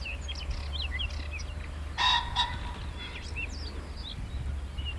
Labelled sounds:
Common Pheasant (Phasianus colchicus)
- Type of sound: song
- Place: Berlin, Berlin, Germany
- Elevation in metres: 70
- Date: 2008-04-30 00:00